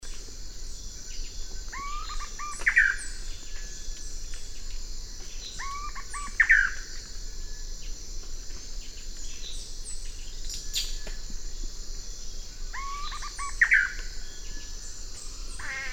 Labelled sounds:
Blue-backed Manakin (Chiroxiphia pareola)
- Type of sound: song
- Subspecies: regina
- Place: 10km southeast of Borba, AM, Brazil
- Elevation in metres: 40
- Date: 2004-08-14 06:39
- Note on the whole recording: humid forest - introductory notes to each vocalization were given only after playback